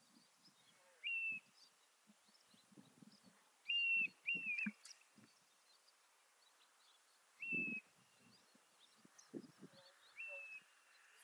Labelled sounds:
European Golden Plover (Pluvialis apricaria)
- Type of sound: flight call
- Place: Maashorst - Brobbelbies, Netherlands
- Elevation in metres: 20
- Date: 2016-09-06 09:49
- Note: Bird during migration